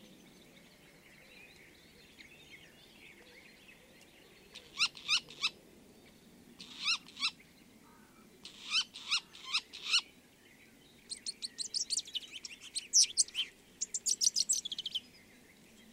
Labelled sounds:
Red-backed Shrike (Lanius collurio)